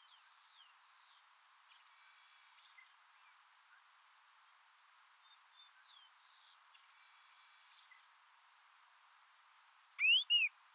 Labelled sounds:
Black-billed Shrike-Tyrant (Agriornis montanus)
- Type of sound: song